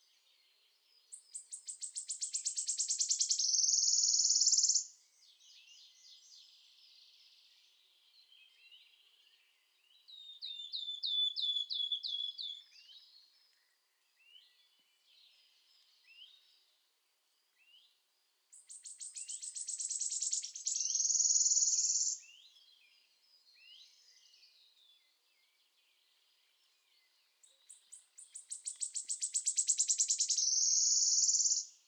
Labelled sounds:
Wood Warbler (Phylloscopus sibilatrix)
- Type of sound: song